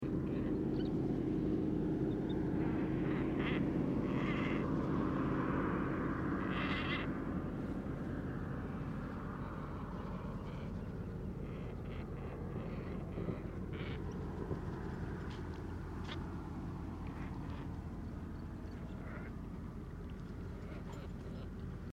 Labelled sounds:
Glossy Ibis (Plegadis falcinellus)
- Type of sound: flight call
- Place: Al Bad', Al Bad, Tabuk Province, Saudi Arabia
- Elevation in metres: 130
- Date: 2021-10-02 19:00